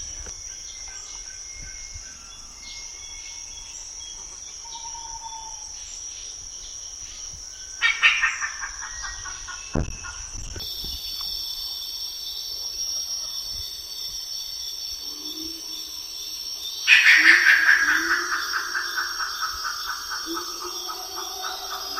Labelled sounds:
Malayan Peacock-Pheasant (Polyplectron malacense)
- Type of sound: song